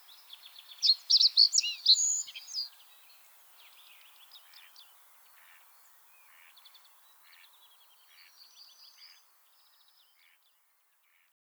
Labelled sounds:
Common Reed Bunting (Emberiza schoeniclus)
- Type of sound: song